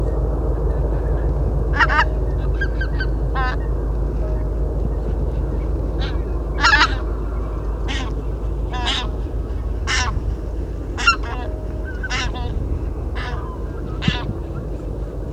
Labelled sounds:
Greater White-fronted Goose (Anser albifrons)
- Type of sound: flight call
- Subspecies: albifrons
- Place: Lexmond, Vijfheerenlanden, Utrecht, Netherlands
- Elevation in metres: 0
- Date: 2021-01-31 09:45